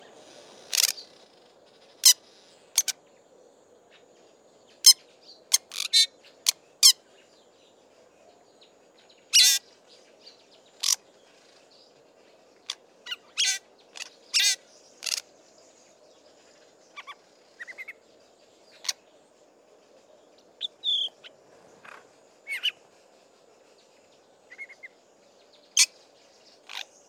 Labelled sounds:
Fork-tailed Drongo (Dicrurus adsimilis)
- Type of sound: song
- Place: Makana Local Municipality (near Makhanda), Western District, Eastern Cape, South Africa
- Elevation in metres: 600
- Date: 2021-07-20 08:00